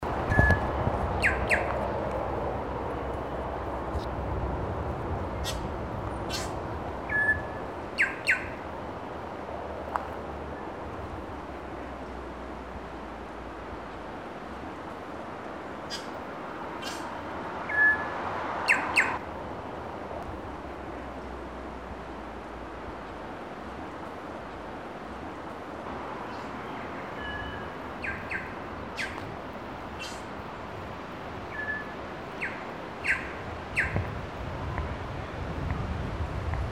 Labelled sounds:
New Zealand Bellbird (Anthornis melanura)
- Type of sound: song
- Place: Arthur's Pass, about 4 km S, South Island, New Zealand
- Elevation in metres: 700
- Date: 2010-03-04 12:15
- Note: Male giving natural song about 7m up in Nothofagus forest